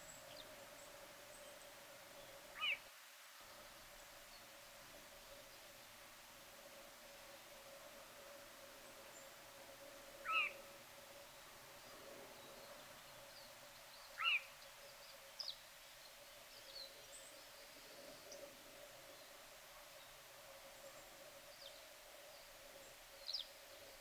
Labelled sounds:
Eurasian Jay (Garrulus glandarius)